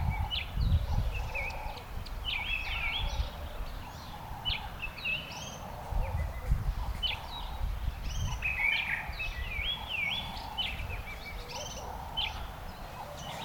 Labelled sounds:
Cardinal Woodpecker (Dendropicos fuscescens)
- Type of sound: call